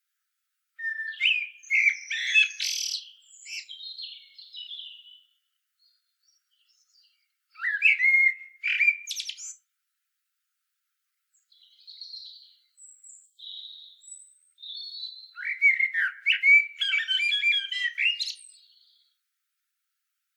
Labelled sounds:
Common Blackbird (Turdus merula)
- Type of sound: song